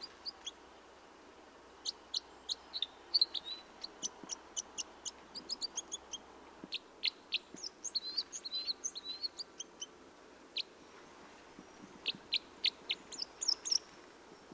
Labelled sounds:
Red Crossbill (Loxia curvirostra)
- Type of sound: song